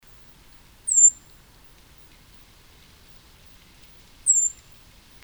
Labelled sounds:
Brown Creeper (Certhia americana)
- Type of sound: call
- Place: Lake McDaniel, Yakima Co., WA, United States
- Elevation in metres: 1064
- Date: 2009-08-15 18:30